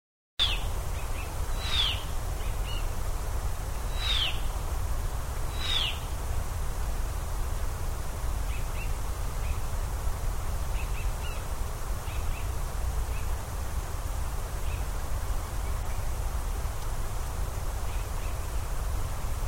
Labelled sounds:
Turquoise Jay (Cyanolyca turcosa)
- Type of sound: song
- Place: La Libertad, Cañar, Ecuador
- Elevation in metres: 3000
- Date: 2002-08-10 17:40